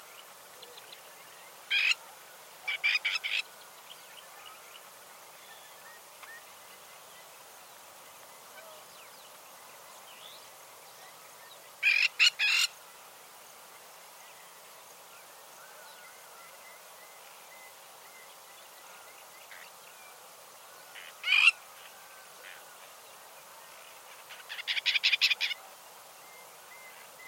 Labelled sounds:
Crowned Lapwing (Vanellus coronatus)
- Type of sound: call
- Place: Grahamstown, Western District, Eastern Cape, South Africa
- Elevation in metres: 650
- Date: 2016-04-19 15:30